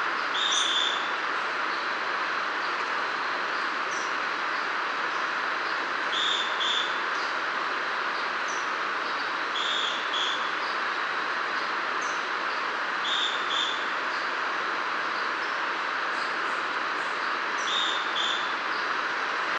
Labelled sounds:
Scale-crested Pygmy Tyrant (Lophotriccus pileatus)
- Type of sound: song